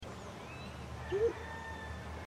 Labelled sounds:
Whooping Motmot (Momotus subrufescens)
- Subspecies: argenticinctus
- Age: adult
- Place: Hostería Ñungañan Tingo, Pujili, Cotopaxi, Ecuador
- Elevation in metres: 380
- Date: 2019-07-21 07:17